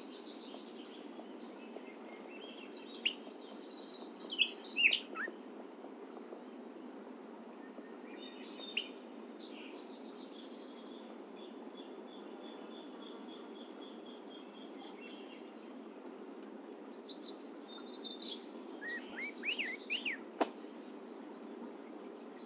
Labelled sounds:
Black-headed Grosbeak (Pheucticus melanocephalus)